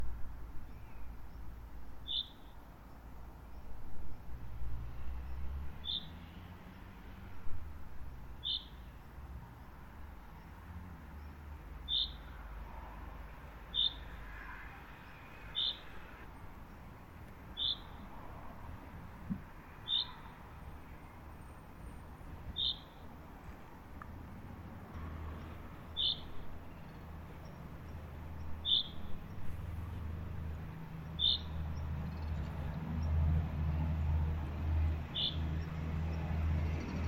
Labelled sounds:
Common Chaffinch (Fringilla coelebs)
- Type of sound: call, rain call
- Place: Region Hannover (near Uetze), Niedersachsen, Germany
- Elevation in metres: 60
- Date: 2021-04-13 20:10